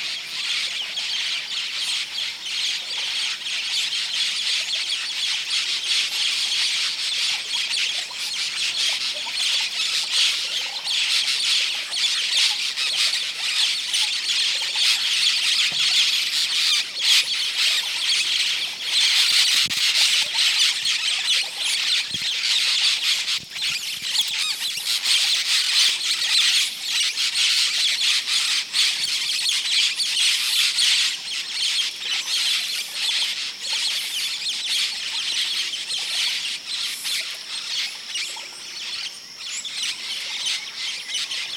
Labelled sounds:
Blue-headed Parrot (Pionus menstruus)
- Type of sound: song